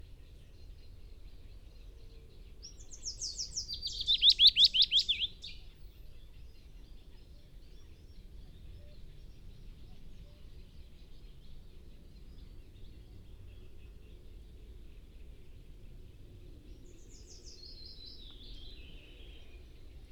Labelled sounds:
Willow Warbler (Phylloscopus trochilus)
- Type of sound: song
- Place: Mendip District (near Westhay), Somerset, England, United Kingdom
- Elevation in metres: 0
- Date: 2017-05-14 08:25